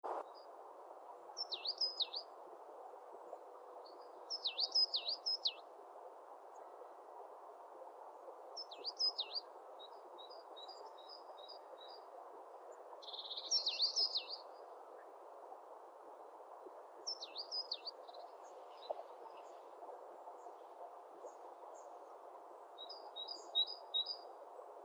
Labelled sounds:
Coal Tit (Periparus ater)
- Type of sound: song
- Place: Augsburg, Haunstetten-Ost, east of awo-heim in the wood, Germany
- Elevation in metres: 500
- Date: 2018-01-24 10:30